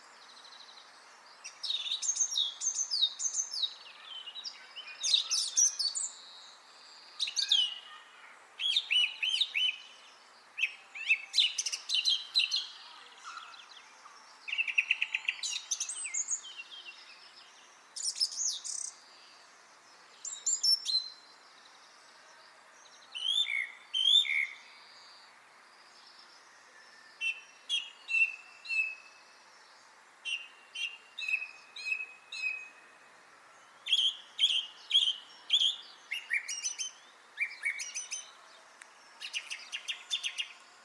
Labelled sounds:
Song Thrush (Turdus philomelos)